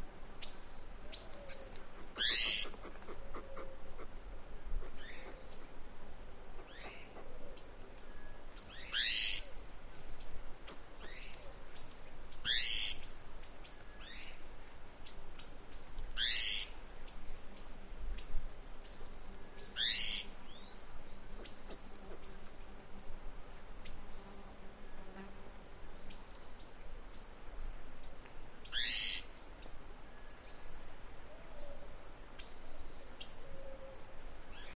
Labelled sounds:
Lesser Kiskadee (Philohydor lictor)
- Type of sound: call